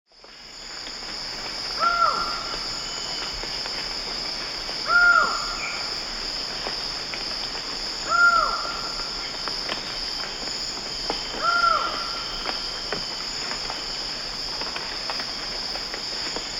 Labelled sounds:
Collared Forest Falcon (Micrastur semitorquatus)
- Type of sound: song
- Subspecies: naso
- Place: Esmeraldas: Agua Blanca, Río Chimbagal, Ecuador
- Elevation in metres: 90
- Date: 2001-05-24